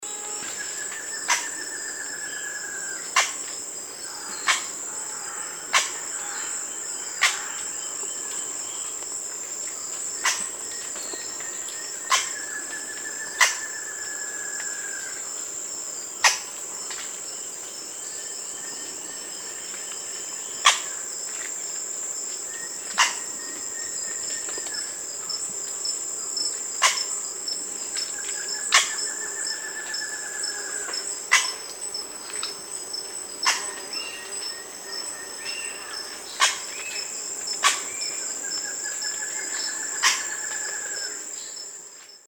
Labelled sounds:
Peruvian Recurvebill (Syndactyla ucayalae)
- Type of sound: Call
- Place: Cristalino Jungle Lodge, MT, Brazil
- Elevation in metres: 250
- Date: 2003-11-30 09:27
- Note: Bamboo stand in terra firme forest. After playback. This recording was later uploaded again as the second part of XC206225